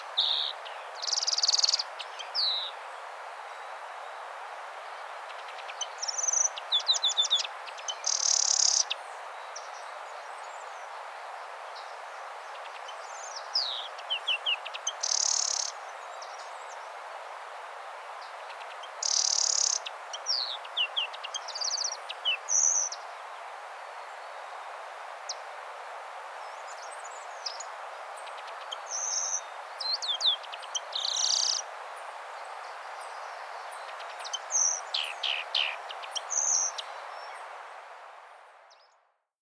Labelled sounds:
Grass Wren (Cistothorus platensis)
- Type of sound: song
- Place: Provincia de Napo, Ecuador
- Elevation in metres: 3400
- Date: 2017-09-13 07:00